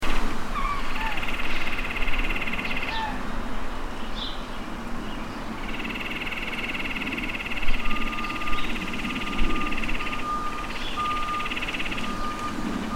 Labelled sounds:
Red-breasted Nuthatch (Sitta canadensis)
- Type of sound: near nest site Recorded on a Marantz PMD661 recorder using a Sennheiser ME66 microphone. playback-used:no